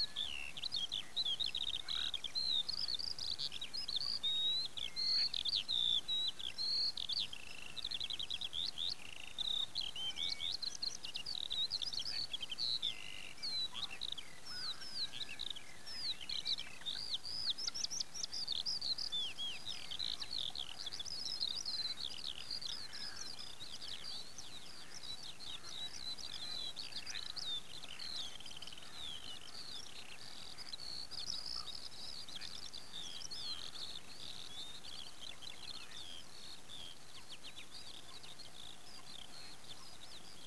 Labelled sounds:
Eurasian Skylark (Alauda arvensis)
- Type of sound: dawn song